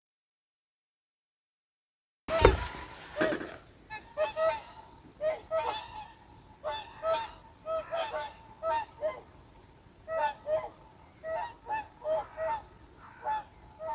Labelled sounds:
Whooper Swan (Cygnus cygnus)
- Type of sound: flight call
- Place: Friskens Gömsle / Friskens Bird Hide - Kristianstad Municipality, Skåne County, Sweden
- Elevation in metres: 0
- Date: 2022-02-27 07:00
- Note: I had forgotten my ZOOM H5 Handy Recorder so recorded with my mobil phone Whooper Swans flying over the bird hide